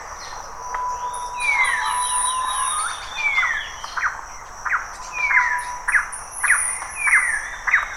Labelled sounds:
White-throated Tinamou (Tinamus guttatus)
- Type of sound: song
- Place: Carajás, Aguas Claras area, Pará, Brazil
- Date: 2005-01-20 10:00
- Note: ID certainty 80%. (Archiv. tape 356 side B track 22 seq. A)